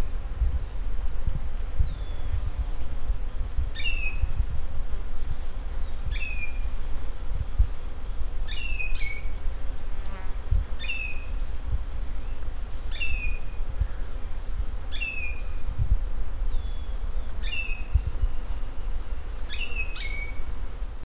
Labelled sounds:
Sooty-headed Wren (Pheugopedius spadix)
- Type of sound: call